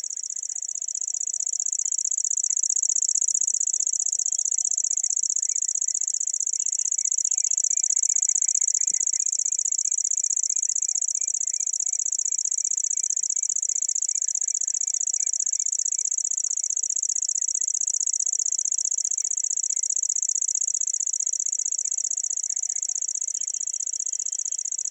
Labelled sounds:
Lanceolated Warbler (Locustella lanceolata)
- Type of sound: song